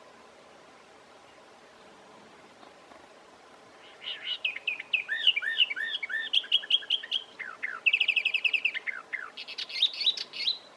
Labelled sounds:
Eastern Orphean Warbler (Curruca crassirostris)
- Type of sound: song
- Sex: male
- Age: adult
- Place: Near Areni, Armenia
- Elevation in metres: 1170
- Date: 2021-05-06 18:30